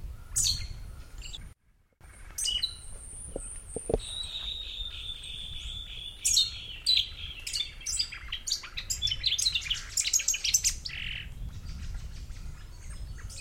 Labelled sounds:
Large-footed Finch (Pezopetes capitalis)